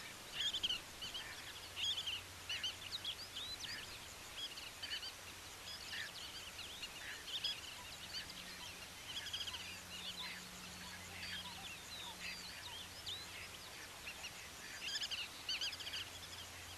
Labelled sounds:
Collared Pratincole (Glareola pratincola)